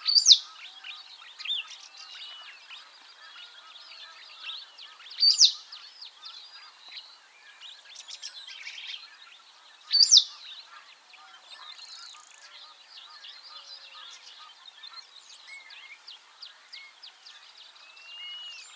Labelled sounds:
Cape Wagtail (Motacilla capensis)
- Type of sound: call